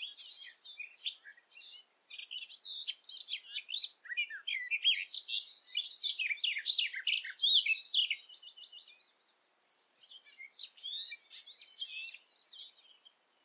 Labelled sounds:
Garden Warbler (Sylvia borin)
- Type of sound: song